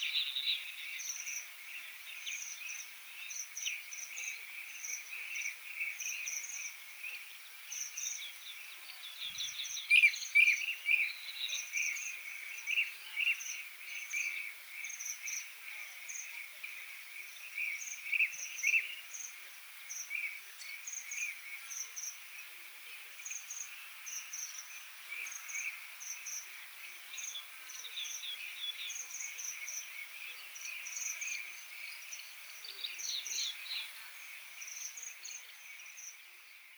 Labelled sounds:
African Green Bee-eater (Merops viridissimus)
- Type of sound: call